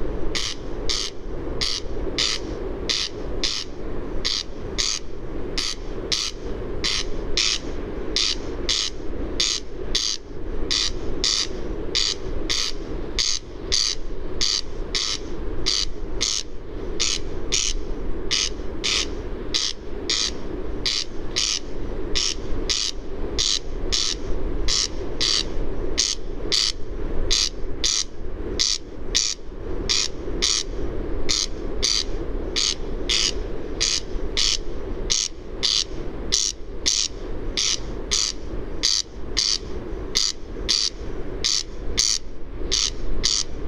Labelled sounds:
Corn Crake (Crex crex)
- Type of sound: call